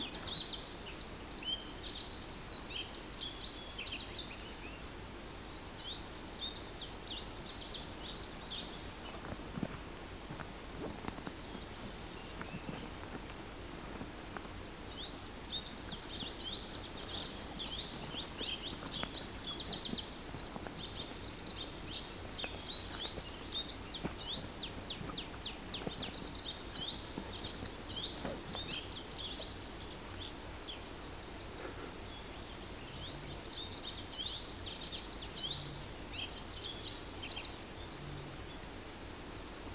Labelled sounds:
Olive-backed Pipit (Anthus hodgsoni)
- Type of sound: song